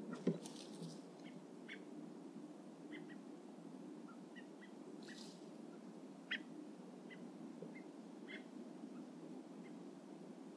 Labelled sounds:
Redwing (Turdus iliacus)
- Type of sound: call